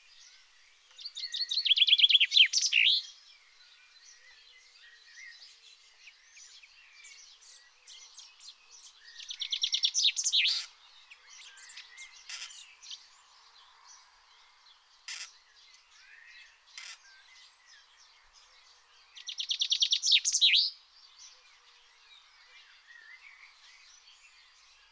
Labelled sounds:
Common Chaffinch (Fringilla coelebs)
- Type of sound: song